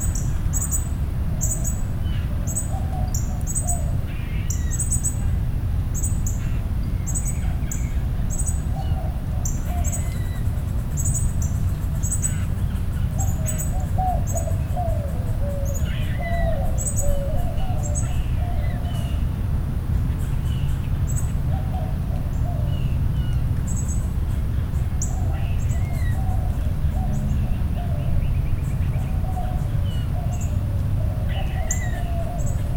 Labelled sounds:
Northern Cardinal (Cardinalis cardinalis)